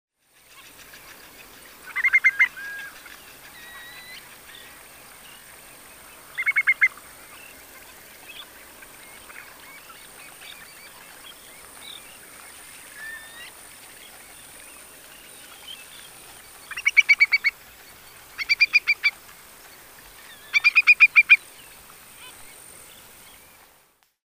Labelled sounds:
Hudsonian Whimbrel (Numenius hudsonicus)
- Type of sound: call, flight call
- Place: Twin Lakes Golf Course, Willcox, Arizona, United States
- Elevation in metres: 1300
- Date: 2019-08-01 16:09
- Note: last three calls in flight